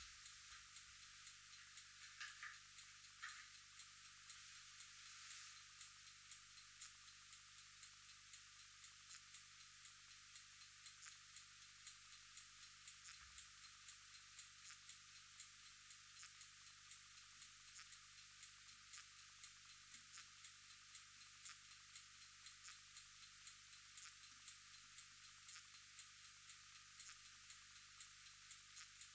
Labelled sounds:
Sickle-bearing Bush-cricket (Phaneroptera falcata)
- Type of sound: calling song
- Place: Elsass, Pont d' Aspach bei Mulhouse, France
- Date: 1980-09-26